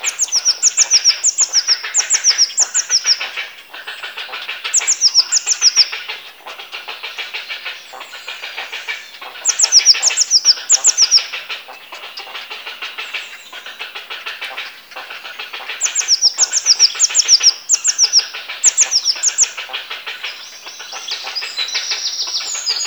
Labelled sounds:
Grey Heron (Ardea cinerea)